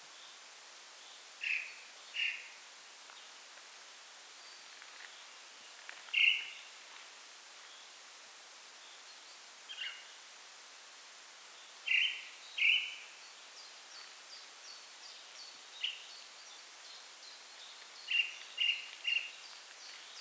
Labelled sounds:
Ring Ouzel (Turdus torquatus)
- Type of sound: call